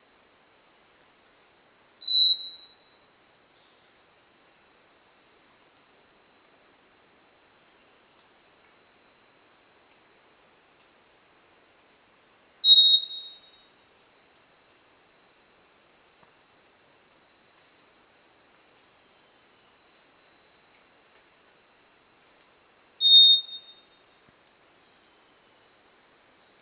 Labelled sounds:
Wing-banded Wren (Microcerculus bambla)
- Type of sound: song